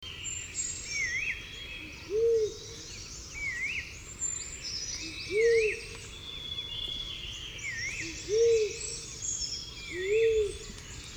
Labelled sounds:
Barred Cuckoo-Dove (Macropygia unchall)
- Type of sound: song
- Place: Neora Valley National Park (near Lava), Darjeeling, West Bengal, India
- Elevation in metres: 2000
- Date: 2003-04-30